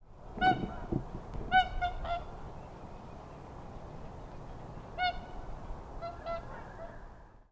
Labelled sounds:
Whooper Swan (Cygnus cygnus)
- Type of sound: flight call
- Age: adult
- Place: Lough Beg, United Kingdom
- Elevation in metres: 10
- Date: 2021-12-21 12:30
- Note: Flight calls of three flying past Long Point, just north of Church Island area